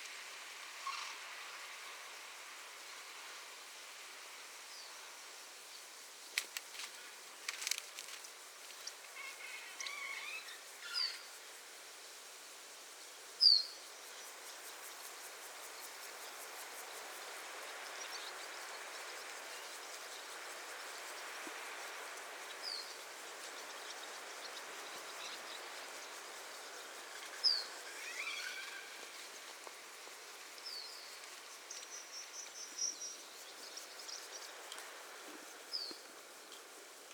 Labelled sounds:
Pine Bunting (Emberiza leucocephalos)